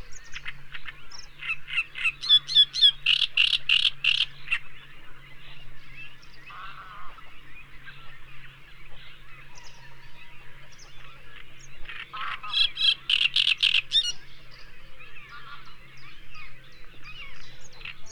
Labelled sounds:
Great Reed Warbler (Acrocephalus arundinaceus)
- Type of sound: song